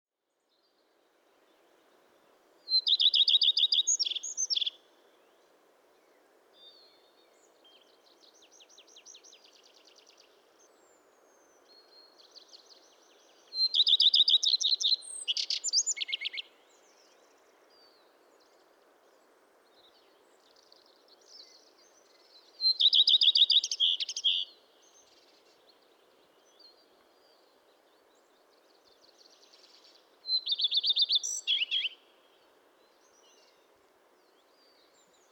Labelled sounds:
Common Redstart (Phoenicurus phoenicurus)
- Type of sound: song
- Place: Tivedens National Park, Västergötland, Sweden
- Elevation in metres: 170
- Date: 2016-05-18 12:04